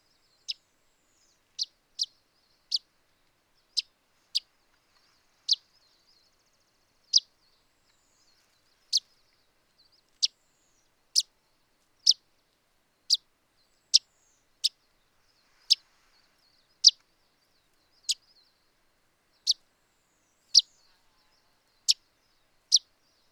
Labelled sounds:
Tickell's Leaf Warbler (Phylloscopus affinis)